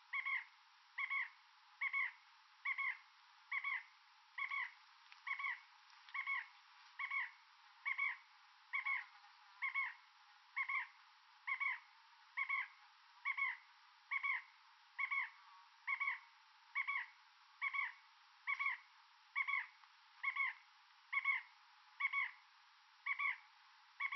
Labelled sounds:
Unicolored Tapaculo (Scytalopus unicolor)
- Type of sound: song